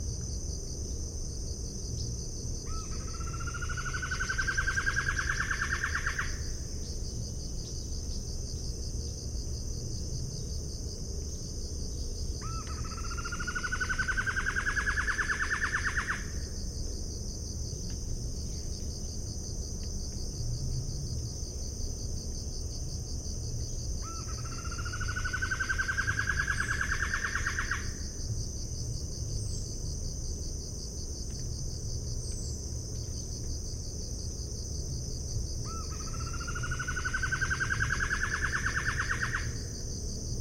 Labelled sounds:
Common Paradise Kingfisher (Tanysiptera galatea)
- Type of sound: song
- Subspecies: nais
- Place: Salahutu, Kabupaten Maluku Tengah, Maluku, Indonesia
- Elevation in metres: 70
- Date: 2017-09-05 08:30